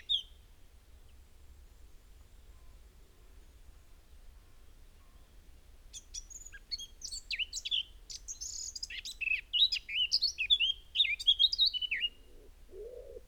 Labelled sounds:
Eurasian Blackcap (Sylvia atricapilla)
- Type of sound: song